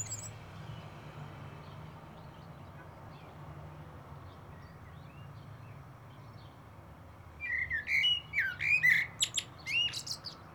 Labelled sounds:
Common Blackbird (Turdus merula)
- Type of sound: song